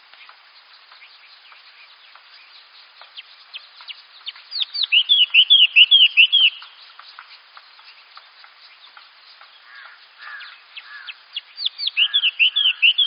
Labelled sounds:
Spiny Babbler (Turdoides nipalensis)
- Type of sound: subsong